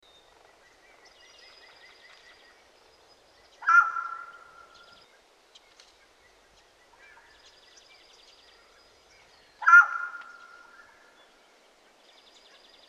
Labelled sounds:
Mountain Quail (Oreortyx pictus)
- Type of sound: call
- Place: Chilao Visitor Center, San Gabriel Mountains, Los Angeles County, CA, United States
- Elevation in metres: 1600
- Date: 2015-05-07 07:00